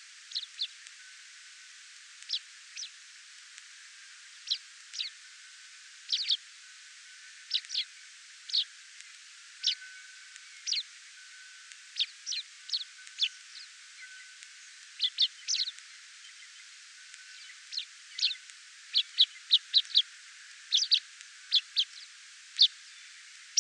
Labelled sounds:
Tawny Pipit (Anthus campestris)